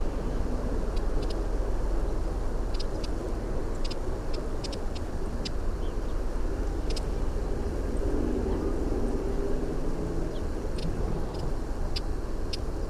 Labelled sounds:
Broad-billed Hummingbird (Cynanthus latirostris)
- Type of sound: call
- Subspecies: propinquus
- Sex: female
- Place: Mx, Distrito Federal, Xochimilco, Mexico
- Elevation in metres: 2200
- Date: 2015-11-14 11:00